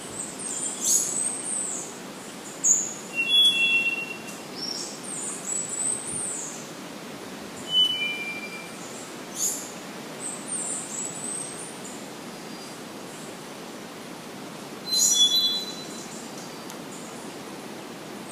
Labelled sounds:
Black-faced Solitaire (Myadestes melanops)
- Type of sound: song